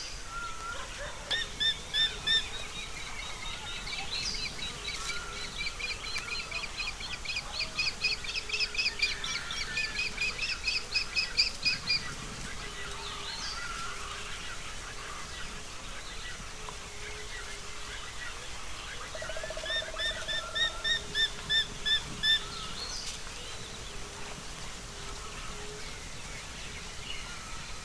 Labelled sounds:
Bat Falcon (Falco rufigularis)
- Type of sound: call